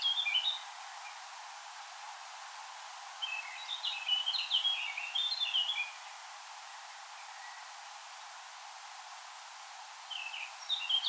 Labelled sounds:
Eurasian Blackcap (Sylvia atricapilla)
- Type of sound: song